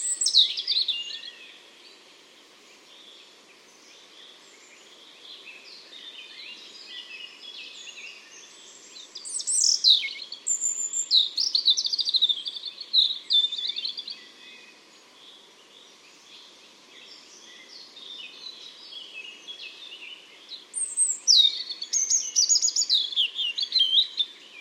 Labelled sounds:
European Robin (Erithacus rubecula)
- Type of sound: song